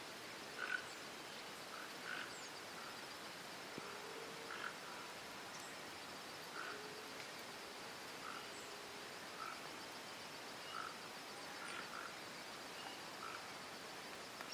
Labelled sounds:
Toco Toucan (Ramphastos toco)
- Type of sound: call
- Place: Itauçu, Fazenda Serrinha-Goiás, Brazil
- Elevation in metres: 850
- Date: 2022-07-07 9:36